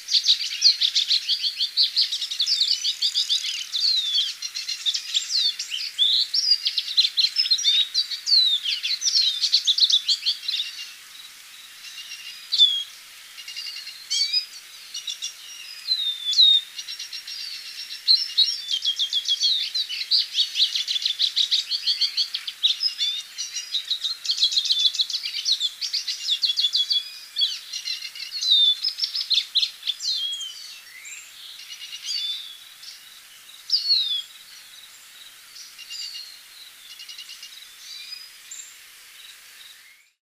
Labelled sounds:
Lesser Goldfinch (Spinus psaltria)